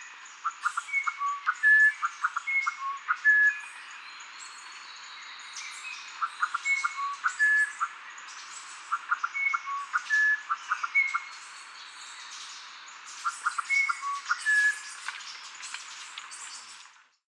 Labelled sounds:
Song Wren (Cyphorhinus phaeocephalus)
- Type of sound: song